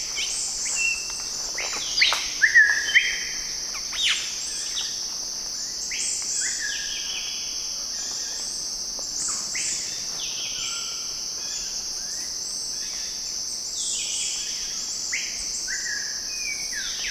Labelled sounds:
Philippine Fairy-bluebird (Irena cyanogastra)
- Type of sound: song
- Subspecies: ellae
- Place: Rajah Sikatuna NP, Bohol, Philippines
- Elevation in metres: 380
- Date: 2014-03-18 06:50